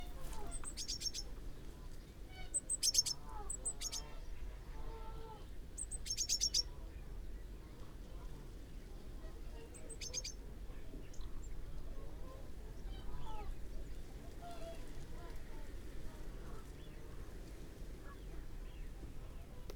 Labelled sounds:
Great Tit (Parus major)
- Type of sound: call
- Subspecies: newtoni
- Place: Ruthwell, Dumfries and Galloway, Scotland, United Kingdom
- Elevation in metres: 10
- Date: 2020-01-28 13:46